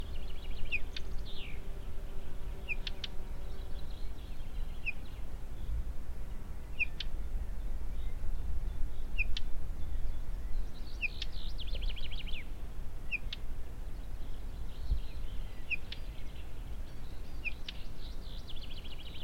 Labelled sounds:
Whinchat (Saxicola rubetra)
- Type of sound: alarm call
- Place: Gmina Komańcza (near Darow), sanocki, Województwo podkarpackie, Poland
- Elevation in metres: 420
- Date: 2018-06-26 19:30